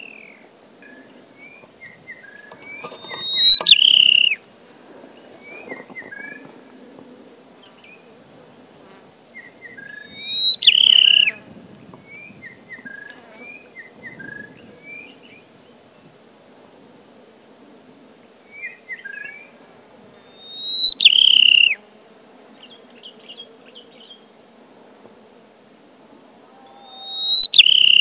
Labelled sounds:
African Rock Pipit (Anthus crenatus)
- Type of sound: song
- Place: Hill at Hagesdam farm house, Bloemfontein, Free State, South Africa
- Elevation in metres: 1400
- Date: 2010-04-29 09:30